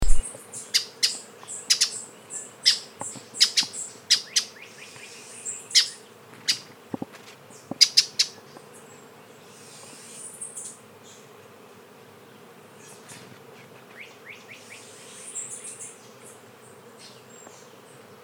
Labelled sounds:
Puerto Rican Tanager (Nesospingus speculiferus)
- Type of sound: call
- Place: Maricao State Forest, Maricao, Puerto Rico
- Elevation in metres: 750
- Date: 2014-03-09 08:51
- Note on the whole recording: Sharp contact calls, loud initially and gradually quieter after as birds receded. Pair of birds moving underneath canopy, tree to tree. Silence gap spans about a minute. Habitat is humid montane forest